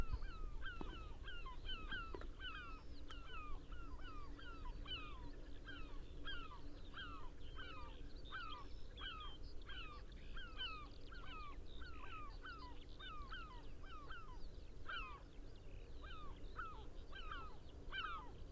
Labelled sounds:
European Herring Gull (Larus argentatus)
- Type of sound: call, flight call
- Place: Ryedale District, (near West Lutton), North Yorkshire, England, United Kingdom
- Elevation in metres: 90
- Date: 2020-03-20 06:49